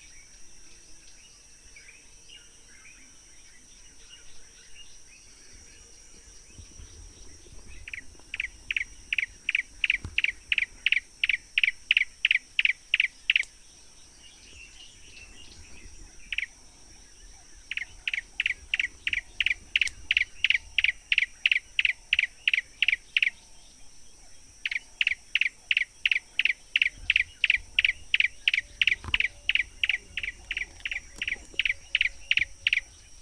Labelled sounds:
Yellow-breasted Apalis (Apalis flavida)
- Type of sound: song